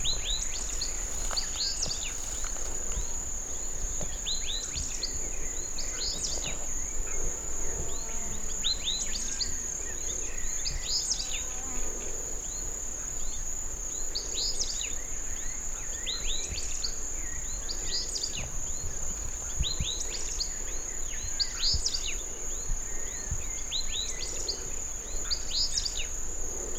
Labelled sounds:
Plumbeous Euphonia (Euphonia plumbea)
- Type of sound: call
- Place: La Escalera - Canaima National Park - Venezuela, Venezuela
- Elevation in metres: 1400
- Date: 2017-01-29 07:00